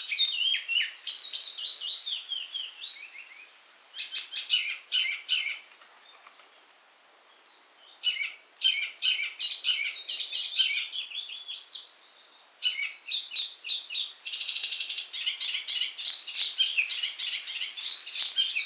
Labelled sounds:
Icterine Warbler (Hippolais icterina)